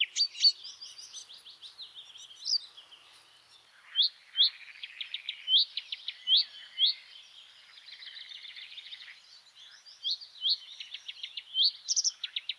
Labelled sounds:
Blyth's Reed Warbler (Acrocephalus dumetorum)